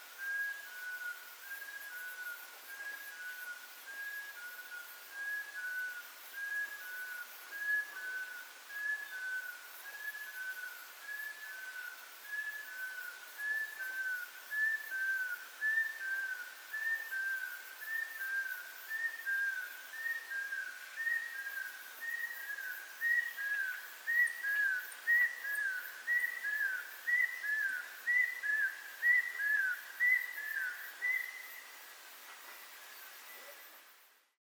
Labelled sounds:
Barred Long-tailed Cuckoo (Cercococcyx montanus)
- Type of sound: song